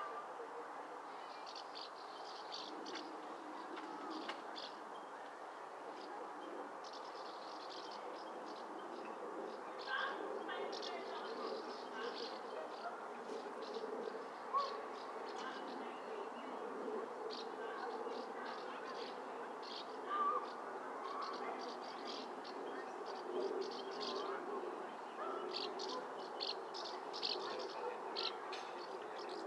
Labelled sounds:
Common House Martin (Delichon urbicum)
- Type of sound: flight call